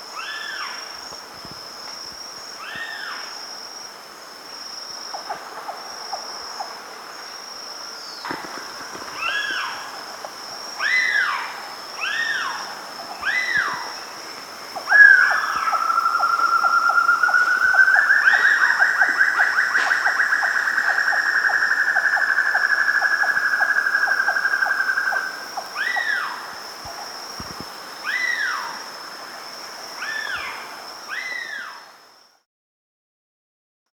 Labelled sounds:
Banded Broadbill (Eurylaimus javanicus)